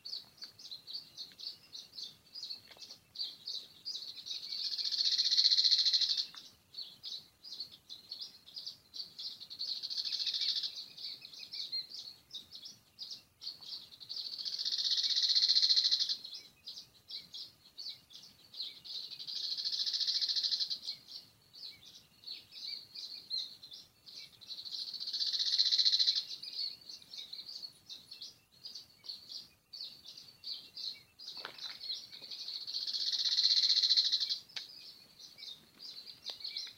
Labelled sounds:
Flammulated Treehunter (Thripadectes flammulatus)
- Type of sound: song